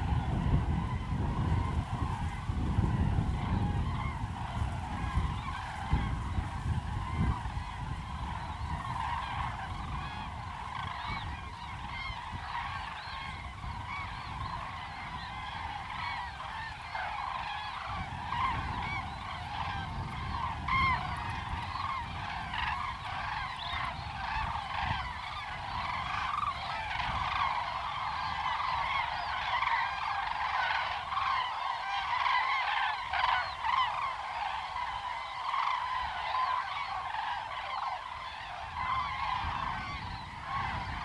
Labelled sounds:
Common Crane (Grus grus)
- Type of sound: call